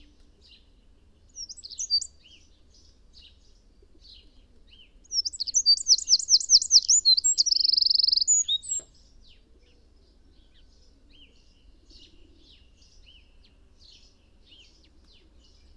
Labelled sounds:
Eurasian Wren (Troglodytes troglodytes)
- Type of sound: song
- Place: Ordizan, Hautes-Pyrénées, Languedoc-Roussillon Midi-Pyrénées, France
- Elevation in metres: 500
- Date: 2016-06-15 07:00